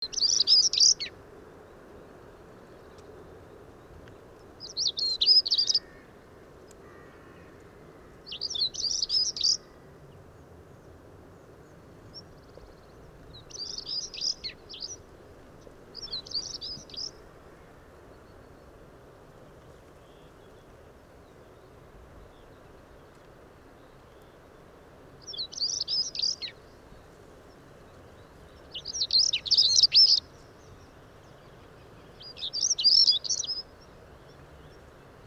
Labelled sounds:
European Stonechat (Saxicola rubicola)
- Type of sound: song
- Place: Lesches-en-Diois, Drome, Rhone-Alpes, France
- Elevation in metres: 950
- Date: 2013-05-26 09:00